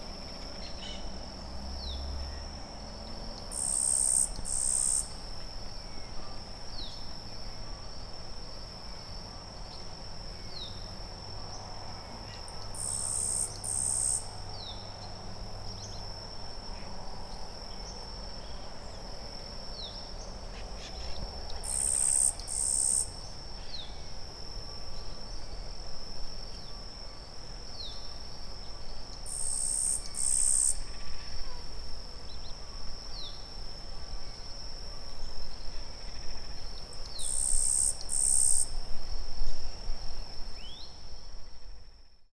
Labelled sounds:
Yellow-browed Sparrow (Ammodramus aurifrons)
- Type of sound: song